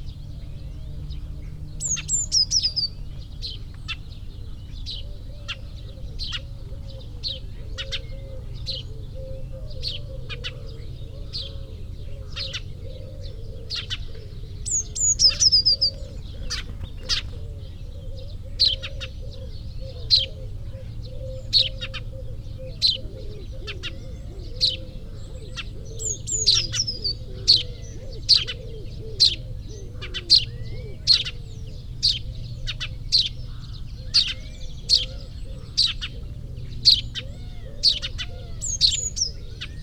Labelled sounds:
Eurasian Tree Sparrow (Passer montanus)
- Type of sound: call